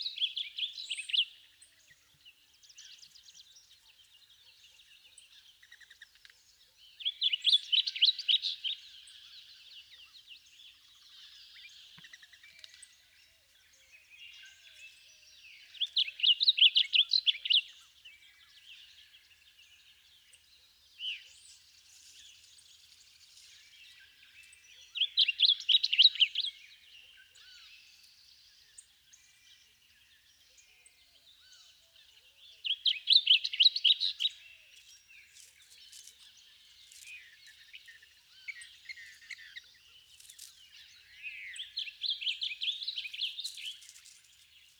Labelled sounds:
Blue Grosbeak (Passerina caerulea)
- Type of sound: song
- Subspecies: eurhyncha
- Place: San Pablo Etla, San Pablo Etla, Oaxaca, Mexico
- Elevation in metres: 1700
- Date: 2021-04-13 07:00